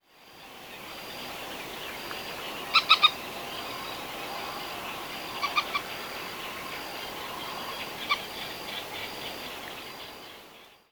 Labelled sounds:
Common Moorhen (Gallinula chloropus)
- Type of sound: call, ti-ti-ti call
- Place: Marjal dels Moros (Sagunt), Valencia, Comunidad Valenciana, Spain
- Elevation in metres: 0
- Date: 2020-06-18 05:56